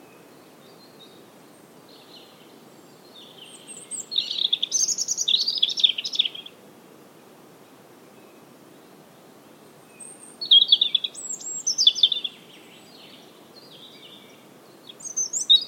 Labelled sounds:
European Robin (Erithacus rubecula)
- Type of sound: song